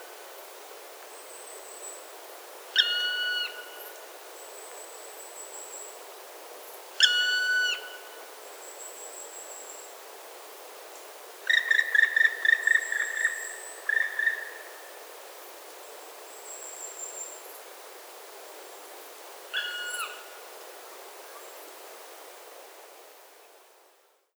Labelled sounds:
Black Woodpecker (Dryocopus martius)